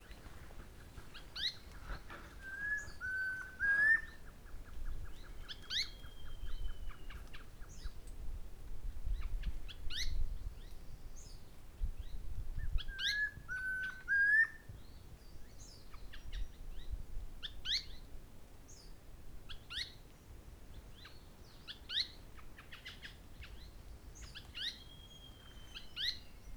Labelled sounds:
Azara's Spinetail (Synallaxis azarae)
- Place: Bello, Antioquia, Colombia
- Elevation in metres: 3100
- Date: 2024-02-07 10:30